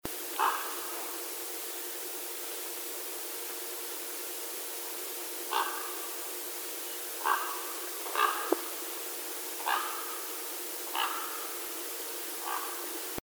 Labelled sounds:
Northern Raven (Corvus corax)
- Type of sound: call
- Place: Rustler Park, Chiricahua Mountains, Cochise County, Arizona, United States
- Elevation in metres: 2600
- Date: 1990-07-08